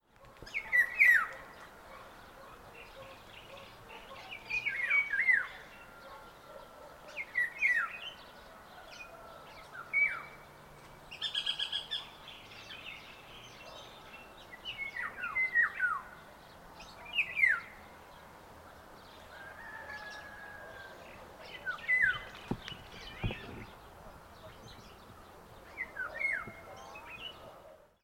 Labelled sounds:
Indian Golden Oriole (Oriolus kundoo)
- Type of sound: song
- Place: Balykchy, Issyk-Kul, Issyk-Kul Region, Kyrgyzstan
- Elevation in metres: 1600
- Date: 2019-08-02 06:30
- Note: Loud yodelling calls from one of several birds in grassy park with trees on lakeside. I am uncertain if the yelping 'kii-kii-kii' at 0:11 is also Indian Golden Oriole, although, if not, it is not obvious what is might have been